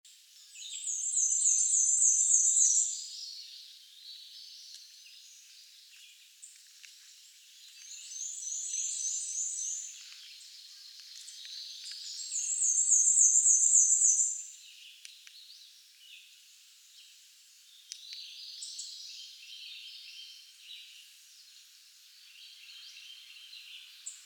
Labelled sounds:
Black-and-white Warbler (Mniotilta varia)
- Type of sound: song
- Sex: male
- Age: adult
- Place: Rock Bridge Trail, Daniel Boone N.F., Kentucky, United States
- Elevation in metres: 320
- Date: 2023-05-13 09:25
- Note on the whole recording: not seen; I may have been hearing only one, but looks like two counter-singing